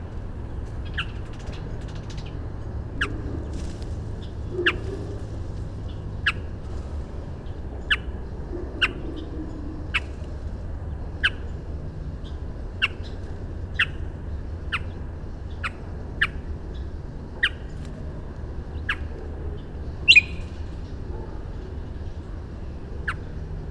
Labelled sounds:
Blue Mockingbird (Melanotis caerulescens)
- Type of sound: call
- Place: Lomas de Bezares Miguel Hidalgo Mexico city, Mexico
- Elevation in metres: 2500
- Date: 2017-08-12 08:30
- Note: wildtronics mono amplifeid DR05